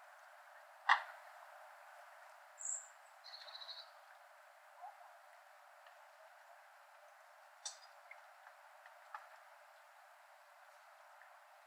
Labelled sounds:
Common Blackbird (Turdus merula)
- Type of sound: call